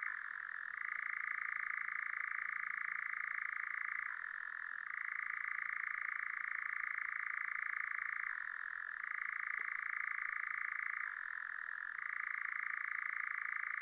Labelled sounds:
European Nightjar (Caprimulgus europaeus)